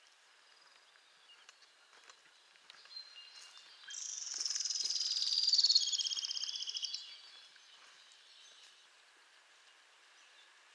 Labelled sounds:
White-striped Woodcreeper (Lepidocolaptes leucogaster)